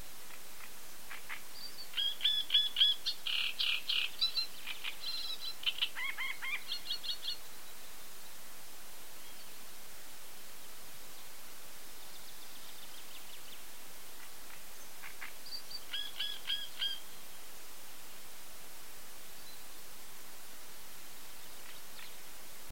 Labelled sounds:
Great Reed Warbler (Acrocephalus arundinaceus)
- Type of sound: song